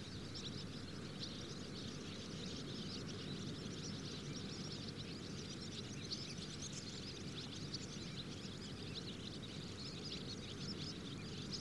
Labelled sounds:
Barn Swallow (Hirundo rustica)
- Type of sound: call